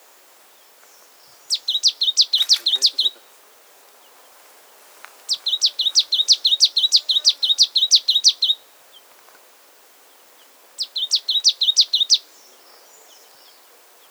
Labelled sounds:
Coal Tit (Periparus ater)
- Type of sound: song
- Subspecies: melanolophus
- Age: adult
- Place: Almora (near Saur), Kumaon Division, Uttarakhand, India
- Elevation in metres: 2300
- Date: 2023-02-15 08:30